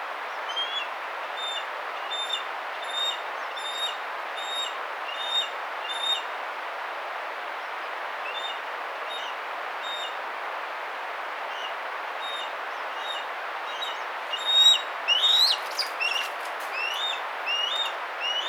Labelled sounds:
Harris's Hawk (Parabuteo unicinctus)